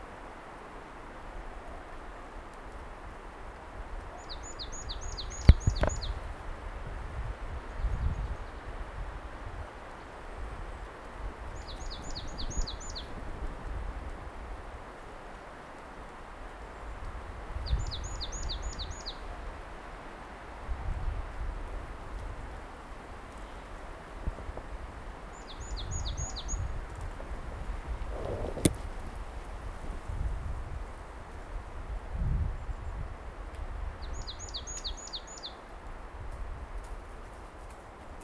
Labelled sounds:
Marsh Tit (Poecile palustris)
- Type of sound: song
- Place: Gmina Śmigiel, Powiat kościański, wielkopolskie, Poland
- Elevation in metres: 80
- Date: 2020-03-22 13:05